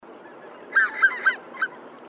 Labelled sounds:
Greater White-fronted Goose (Anser albifrons)
- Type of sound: flight call
- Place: Colusa NWR, Colusa County, California, United States
- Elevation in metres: 10
- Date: 2018-12-06 12:02
- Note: Typical flight call of the common subspecies of GWFG found in the Central Valley in winter; average pitch by difference between partials (see Fastl & Zwicker 2007. Psychoacoustics: Facts and Models 3rd ed. Springer-Verlag, Berlin) is approx. 1600 Hz: compare to MUCH lower pitch of the flight call of the Tule goose subspecies (A. a. elgasi) - see subsequent recording at 12:07